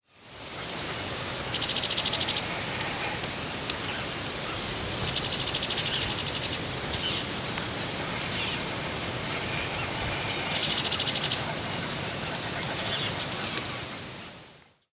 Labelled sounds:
Blue Waxbill (Uraeginthus angolensis)
- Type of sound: call
- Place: Manyeleti Game Reserve, South Africa
- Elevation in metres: 360
- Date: 2023-08-31 18:00